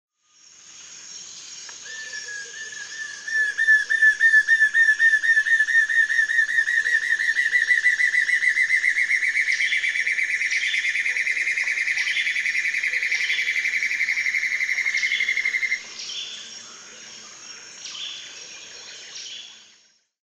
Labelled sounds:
Black-and-yellow Broadbill (Eurylaimus ochromalus)
- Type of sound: song
- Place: Rainforest Discovery Center, Sepilok, Sabah, Borneo, Malaysia
- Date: 2017-02-10 07:00